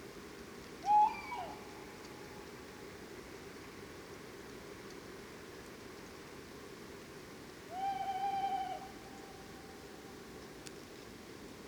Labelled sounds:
Tawny Owl (Strix aluco)
- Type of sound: song, raspy song
- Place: Arrondissement de Lons-le-Saunier (near Cernon), Jura, Bourgogne-Franche-Comté, France
- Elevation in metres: 650
- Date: 2023-03-18 19:30